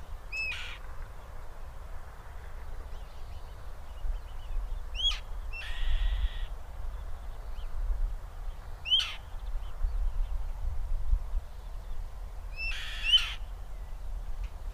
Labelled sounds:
Black-winged Kite (Elanus caeruleus)
- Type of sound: alarm call